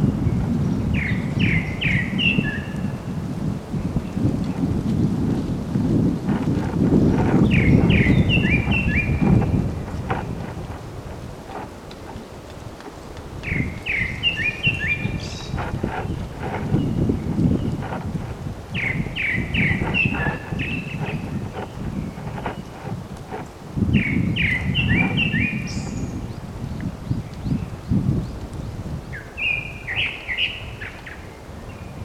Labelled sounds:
Grey-backed Thrush (Turdus hortulorum)
- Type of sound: song